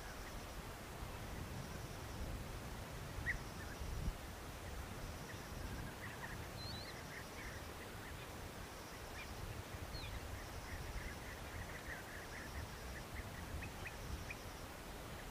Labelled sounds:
European Bee-eater (Merops apiaster)